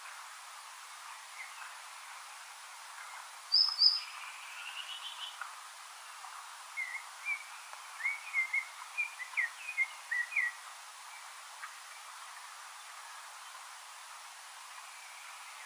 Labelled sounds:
Black Redstart (Phoenicurus ochruros)